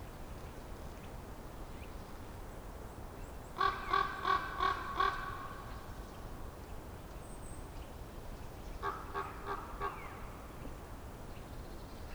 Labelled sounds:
Northern Raven (Corvus corax)
- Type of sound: call